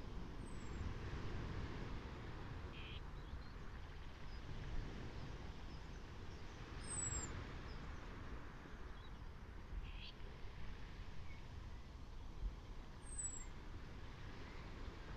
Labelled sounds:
Common Whitethroat (Curruca communis)